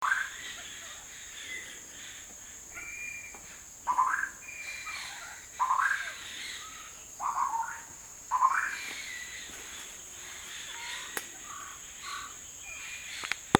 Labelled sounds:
White-browed Scimitar Babbler (Pomatorhinus schisticeps)
- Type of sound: song
- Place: Bazarghat F.V., Karimganj, Assam, India
- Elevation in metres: 50
- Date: 2014-11-02 08:30
- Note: Unknown bird heard along with a number of other birds